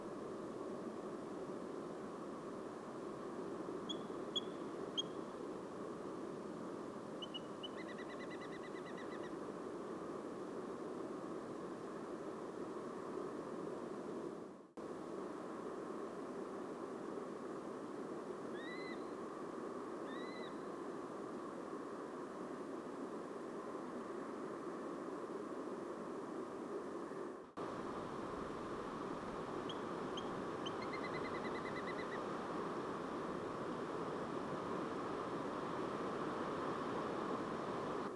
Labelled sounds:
Little Grebe (Tachybaptus ruficollis)
- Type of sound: flight call
- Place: Kilnsea, East Riding of Yorkshire, England, United Kingdom
- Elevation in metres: 0
- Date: 2017-05-07 00:00
- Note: Nocturnal flight calls, 3 different calls, first at 00:00, second at 02:20, third at 02:45, recorded on a Dodotronic Parabolic Reflector and Olympus LS-12